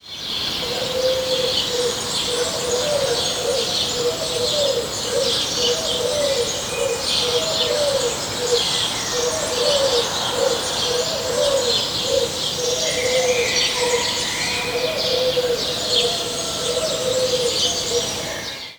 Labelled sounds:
Eurasian Collared Dove (Streptopelia decaocto)
- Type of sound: song
- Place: Santa Maria, Mato Santo Espírito(near Tavira), Tavira, Faro, Portugal
- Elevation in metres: 30
- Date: 2020-03-12 06:32